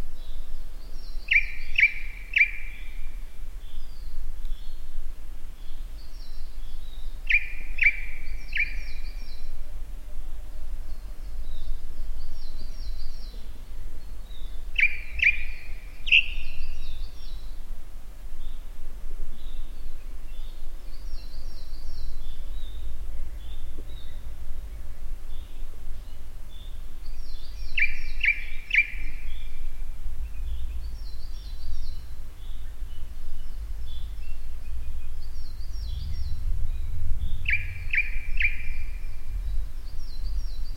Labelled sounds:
Ring Ouzel (Turdus torquatus)
- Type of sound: song